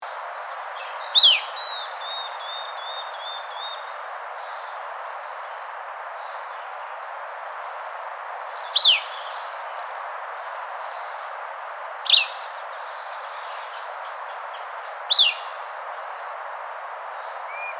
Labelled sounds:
Yellow-green Vireo (Vireo flavoviridis)
- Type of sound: song
- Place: Panama Parque Metropolitano, Panama
- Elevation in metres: 50
- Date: 2009-03-17 07:40